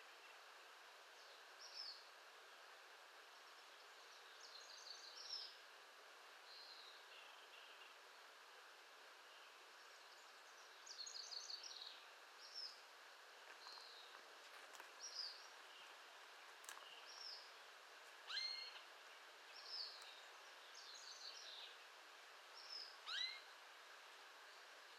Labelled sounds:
Eared Quetzal (Euptilotis neoxenus)